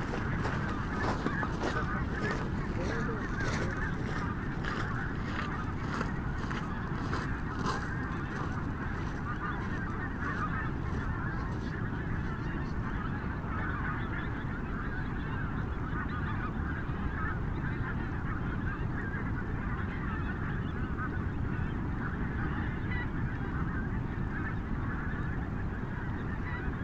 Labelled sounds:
Pink-footed Goose (Anser brachyrhynchus)